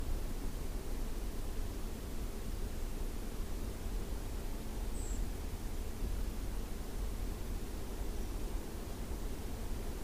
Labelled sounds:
Redwing (Turdus iliacus)
- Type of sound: nocturnal flight call
- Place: Strandcamping Groede, camping in Zeeland direct aan zee (near Groede), Sluis, Zeeland, Netherlands
- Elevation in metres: 0
- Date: 2020-10-17 22:54
- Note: De opname is niet aangepast. Biotoop bestaat uit velden omzoomd door struiken en bomen die beschutting bieden, omgeven door: oevers en rietmoerassen, zoet open water, schorren, slikken, duinlandschap en zeekust